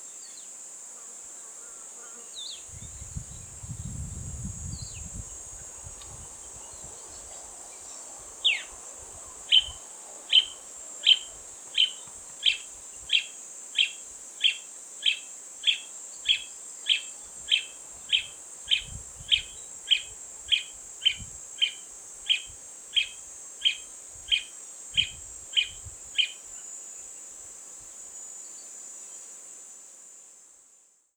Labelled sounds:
Lesser Honeyguide (Indicator minor)
- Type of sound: call